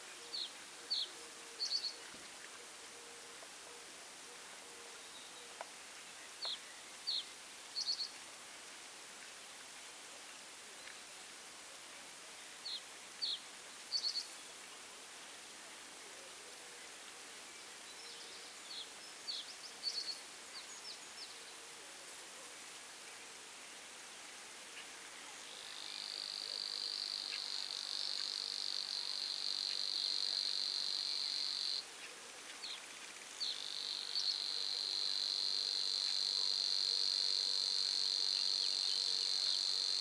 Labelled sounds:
Savi's Warbler (Locustella luscinioides)